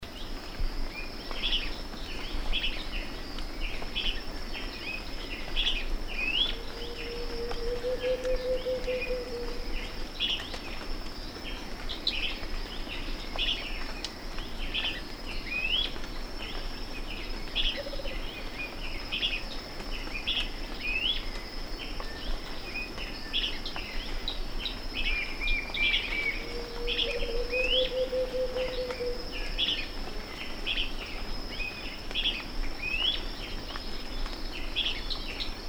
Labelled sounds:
Fuscous Flycatcher (Cnemotriccus fuscatus)
- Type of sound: dawn song
- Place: Ubatuba, SP. Folha Seca, Brazil
- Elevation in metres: 10
- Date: 1998-12-05 05:45
- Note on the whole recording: humid forest - coming from midstory or lower in low forest beside stream